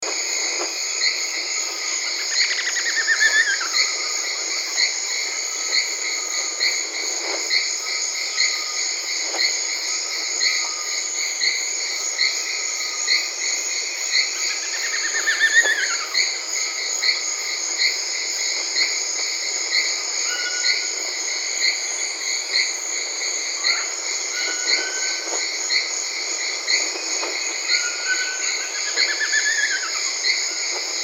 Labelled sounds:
Amazonian Barred Woodcreeper (Dendrocolaptes certhia)
- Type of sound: song
- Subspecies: retentus
- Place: Pacajá, Pacajá, Pará, Brazil
- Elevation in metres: 110
- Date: 2015-01-27 07:00